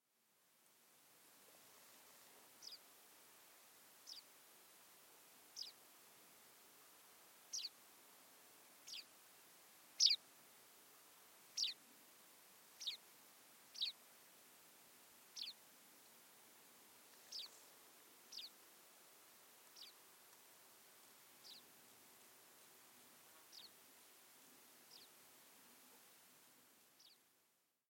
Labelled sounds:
Tawny Pipit (Anthus campestris)
- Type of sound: flight call
- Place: Dal van Deelen, Gelderland, Netherlands
- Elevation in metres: 50
- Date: 2023-08-28 09:01
- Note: Deleted the camera shutter a few times